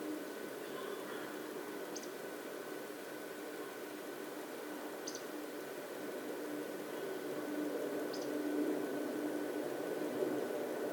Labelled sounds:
Eurasian Woodcock (Scolopax rusticola)
- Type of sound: nocturnal flight call
- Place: Uppsala, Uppsala, Uppsala län, Sweden
- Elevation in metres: 30
- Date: 2022-04-16 22:43
- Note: Nocmig in suburban Uppsala, Sweden